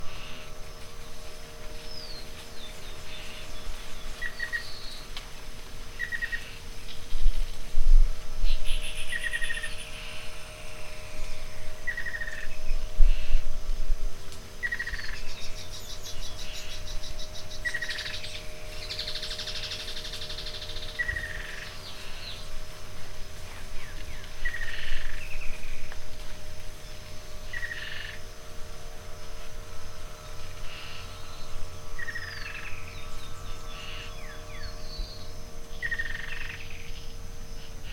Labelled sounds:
Black-and-white Antbird (Myrmochanes hemileucus)
- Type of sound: song
- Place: Isla La nueva, Mocagua, Puerto Nariño, Amazonas., Colombia
- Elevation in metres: 60
- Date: 2021-07-31 07:00